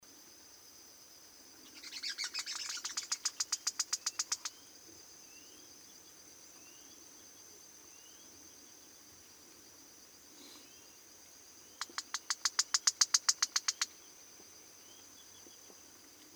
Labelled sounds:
Wren-like Rushbird (Phleocryptes melanops)
- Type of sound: song
- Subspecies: melanops
- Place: Baía de Guaratuba, SC, Brazil
- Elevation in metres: 10
- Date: 2002-07-01 11:47
- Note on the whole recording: Reed bed about 10 km inland from mouth of bay. Duets at the beginning and end with contact calls in between. After playback